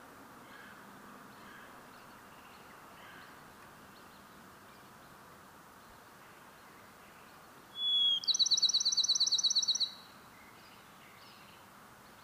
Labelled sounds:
Bachman's Sparrow (Peucaea aestivalis)
- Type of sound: song